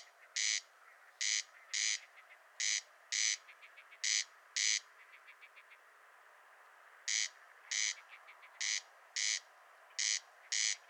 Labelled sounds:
Corn Crake (Crex crex)
- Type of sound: song